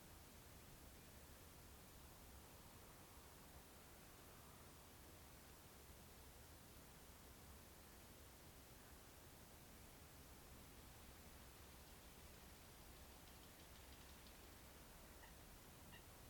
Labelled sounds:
Spotted Crake (Porzana porzana)
- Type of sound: song